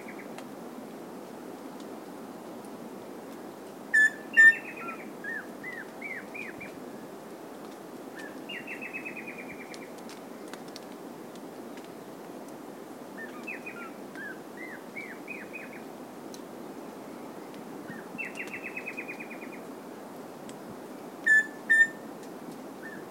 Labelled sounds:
Rufous-breasted Antthrush (Formicarius rufipectus)
- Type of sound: song